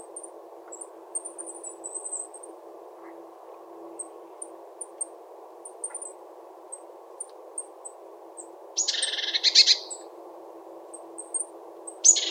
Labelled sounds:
Eurasian Blue Tit (Cyanistes caeruleus)
- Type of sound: alarm call